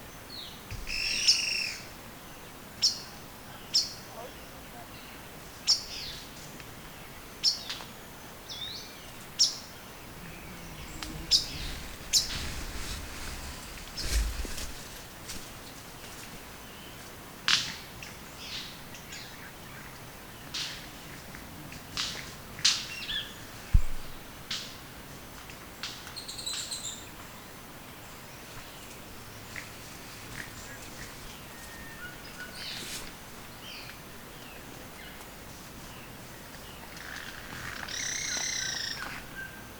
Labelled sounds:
Pale-eyed Pygmy Tyrant (Atalotriccus pilaris)
- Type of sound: song
- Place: Finca La Envidia, Vereda Puna Puna, Tame, Arauca, Colombia
- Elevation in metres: 305
- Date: 2015-04-03 08:10
- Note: ID accurancy: 100%. Habitat: Second growth forest border near to Rio Puna Puna. Distance to mic: 30 m. Tascam DR-100MKII, Sennheiser ME66. Reference: 150403_2301